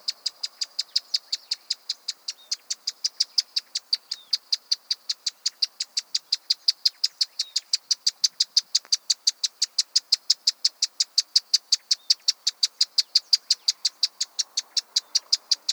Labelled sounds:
Bolivian Earthcreeper (Tarphonomus harterti)
- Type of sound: song?